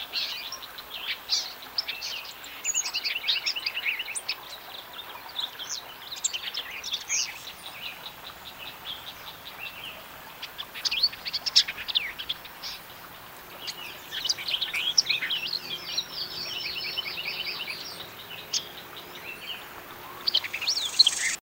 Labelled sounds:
White-eyed Vireo (Vireo griseus)
- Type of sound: song